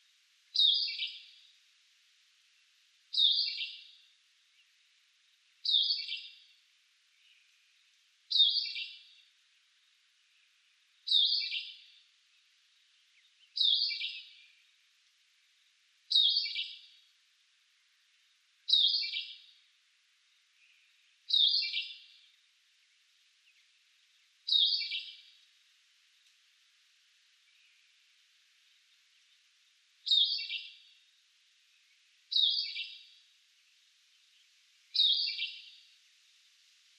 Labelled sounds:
Sulphur-bellied Flycatcher (Myiodynastes luteiventris)
- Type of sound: dawn song